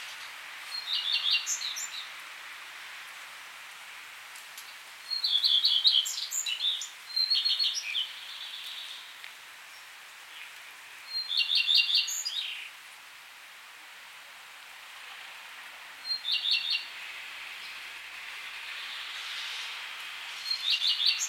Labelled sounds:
Common Redstart (Phoenicurus phoenicurus)
- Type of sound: song
- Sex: male
- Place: Senamiesčio seniūnija (near Vilnius), Vilnius city municipality, Vilnius County, Lithuania
- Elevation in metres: 100
- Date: 2014-06-25 20:48
- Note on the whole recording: Recording has a bit of noise since was done the side of a street, so passed a highpass filter to clear it up a bit